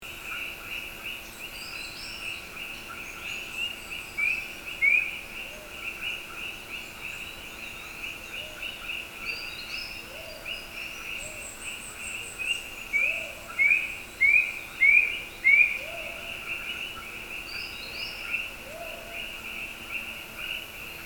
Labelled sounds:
Rusty-breasted Cuckoo (Cacomantis sepulcralis)
- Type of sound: song
- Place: Negros; Mt. Canlaon, Philippines
- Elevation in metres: 1400
- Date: 2010-05-03
- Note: Previously published on AVoCet as AV10660. Certainty: slightly less than 100%. ID determined by: not specifically indicated; recordist assigns tentatively to sepulcralis. GPS: estimate from Google Earth